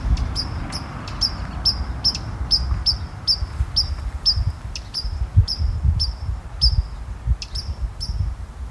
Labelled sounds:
White-throated Sparrow (Zonotrichia albicollis)
- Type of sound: call
- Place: Port Townsend, Jefferson County, Washington, United States
- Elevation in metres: 40
- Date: 2021-11-21 11:30